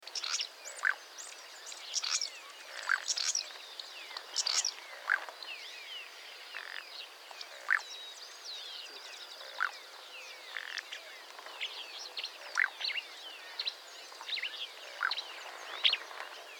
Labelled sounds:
Croaking Ground Dove (Columbina cruziana)
- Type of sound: song
- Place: Chao, Trujillo, Peru
- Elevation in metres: 600
- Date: 2010-01-12 06:30